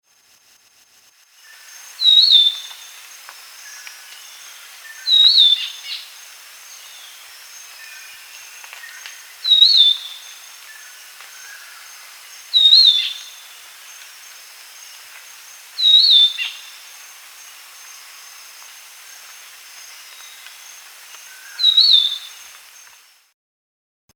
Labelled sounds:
Bornean Black-capped Babbler (Pellorneum capistratoides)
- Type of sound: song
- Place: Danum Valley, Sabah, Borneo, Malaysia
- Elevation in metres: 280